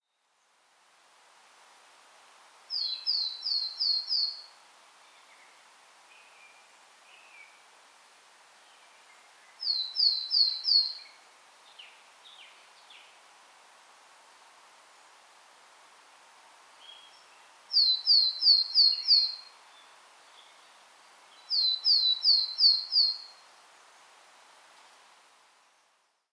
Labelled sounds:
Willow Tit (Poecile montanus)
- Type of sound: song
- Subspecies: borealis
- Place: Koitjärve, Kuusalu Parish, Harju maakond, Estonia
- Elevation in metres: 90
- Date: 2021-04-11 09:00